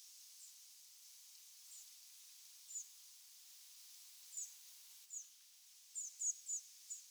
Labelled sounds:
Hawfinch (Coccothraustes coccothraustes)
- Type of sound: nocturnal flight call
- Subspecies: shulpini
- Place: 浙江省海盐县金星村, China
- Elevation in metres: 5
- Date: 2024-02-05 11:41
- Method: in net